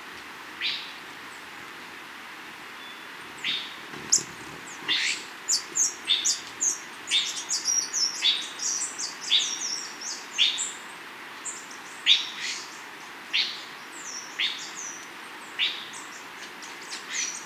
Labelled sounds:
Scale-throated Hermit (Phaethornis eurynome)
- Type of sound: call